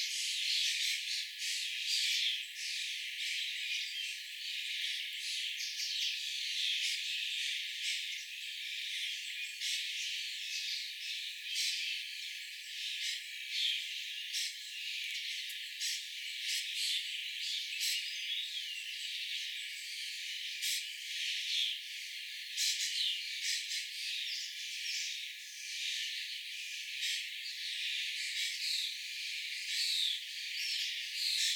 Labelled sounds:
Common Starling (Sturnus vulgaris)
- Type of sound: call